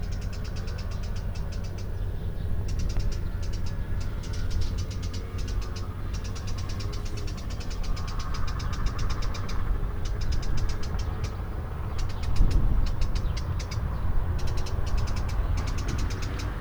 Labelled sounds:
Sardinian Warbler (Curruca melanocephala)
- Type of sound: alarm call
- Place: Lampedusa e Linosa (near Cala Creta), Provincia di Agrigento, Sicilia, Italy
- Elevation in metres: 30
- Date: 2018-07-21 19:30